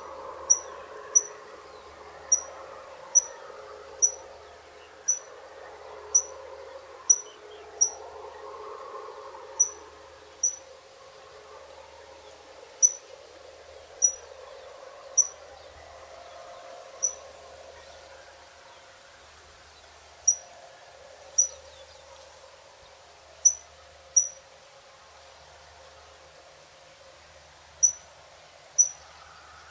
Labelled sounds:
Pale-legged Leaf Warbler (Phylloscopus tenellipes)
- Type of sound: call